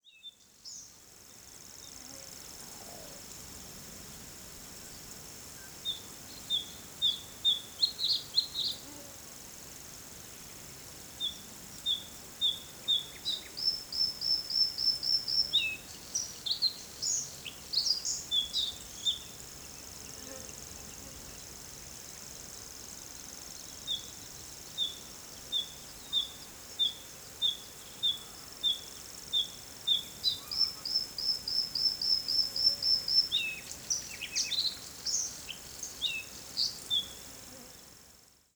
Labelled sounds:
Bluethroat (Luscinia svecica)
- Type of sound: song
- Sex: male
- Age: adult
- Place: Gmina Trzcianne (near Barwik), Mońki County, Podlaskie Voivodeship, Poland
- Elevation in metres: 100
- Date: 2023-05-29 21:38